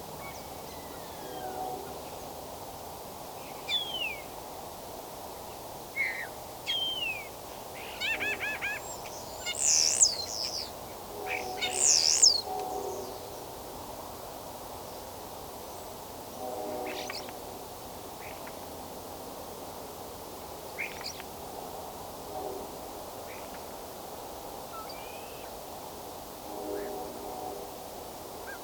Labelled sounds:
Common Starling (Sturnus vulgaris)
- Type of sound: song